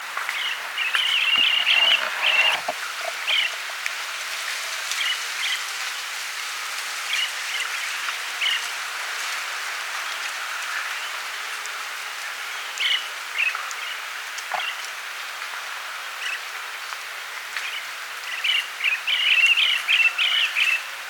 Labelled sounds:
White-throated Bee-eater (Merops albicollis)
- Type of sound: call, flight call
- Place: Erunwon (near Ijebu Ode), Ijebu ode, Ogun State, Nigeria
- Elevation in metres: 70
- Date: 2018-02-02 17:30
- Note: calls of birds of a larger flock